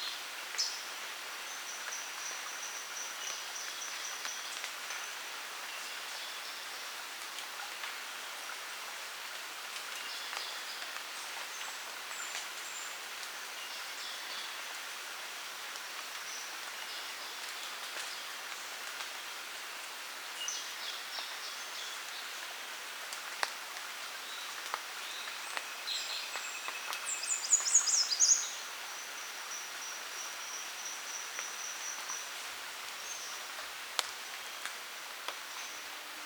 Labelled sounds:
Choco Vireo (Vireo masteri)
- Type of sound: song